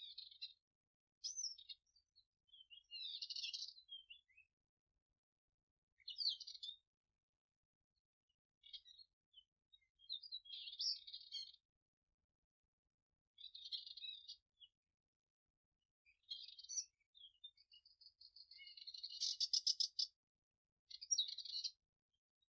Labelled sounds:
Dartford Warbler (Curruca undata)